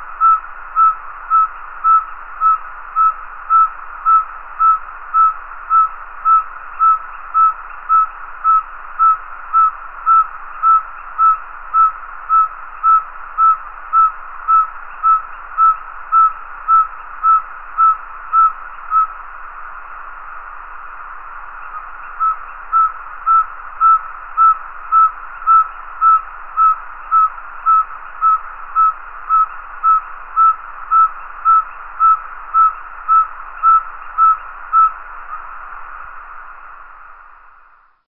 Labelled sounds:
Yungas Pygmy Owl (Glaucidium bolivianum)
- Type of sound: song